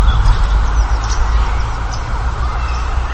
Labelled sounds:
White Wagtail (Motacilla alba)
- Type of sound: flight call
- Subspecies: alba
- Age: adult
- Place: Gmina Kęty (near Kęty), Powiat oświęcimski, Małopolskie, Poland
- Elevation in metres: 280
- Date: 2021-05-21 18:30